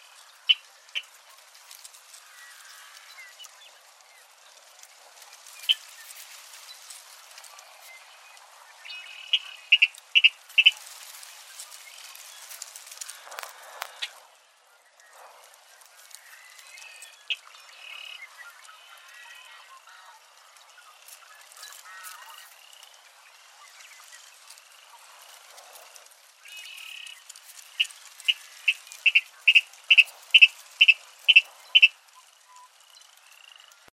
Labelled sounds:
Virginia Rail (Rallus limicola)
- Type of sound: song